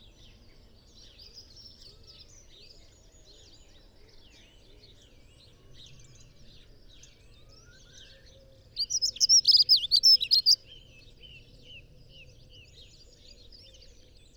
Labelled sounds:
Dunnock (Prunella modularis)
- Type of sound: song